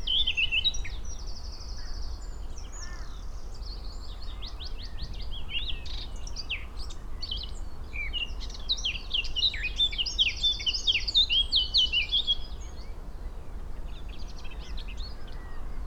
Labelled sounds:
Eurasian Blackcap (Sylvia atricapilla)
- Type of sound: song